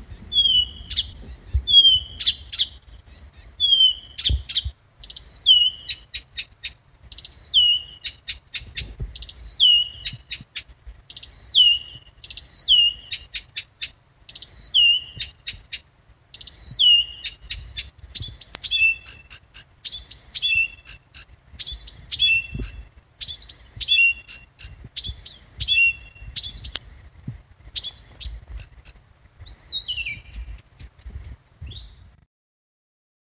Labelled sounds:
Blyth's Reed Warbler (Acrocephalus dumetorum)